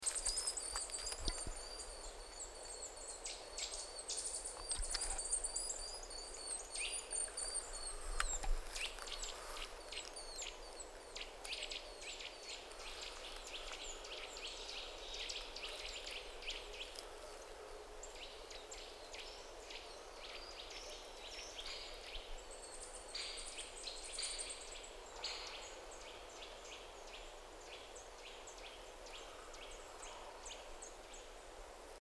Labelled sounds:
Eurasian Nuthatch (Sitta europaea)
- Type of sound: call
- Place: Gmina Iłowo-Osada (near Iłowo-Osada), Działdowo County, Warmian-Masurian Voivodeship, Poland
- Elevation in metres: 160
- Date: 2016-12-29 09:30